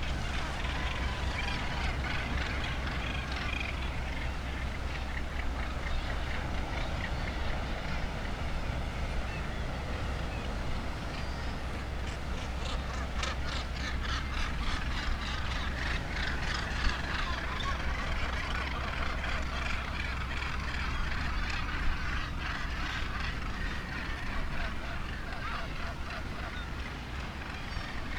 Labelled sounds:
Northern Gannet (Morus bassanus)